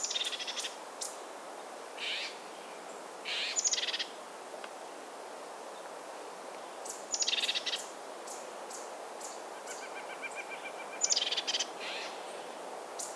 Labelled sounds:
Juniper Titmouse (Baeolophus ridgwayi)
- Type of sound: call